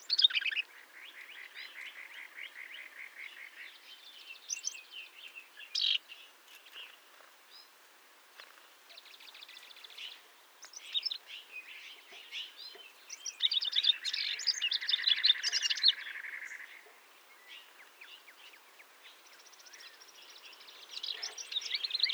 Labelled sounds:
House Wren (Troglodytes aedon)